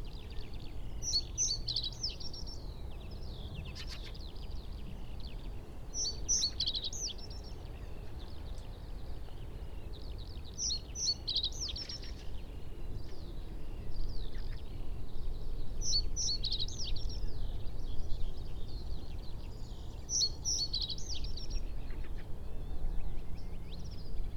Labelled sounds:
Common Reed Bunting (Emberiza schoeniclus)
- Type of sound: song